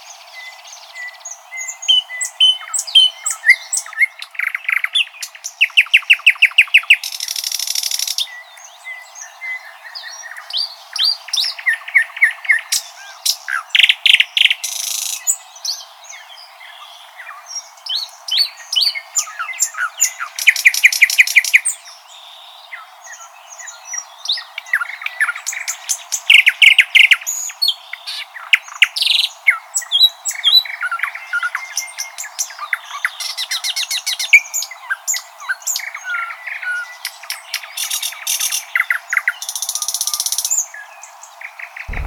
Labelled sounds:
Thrush Nightingale (Luscinia luscinia)
- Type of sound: song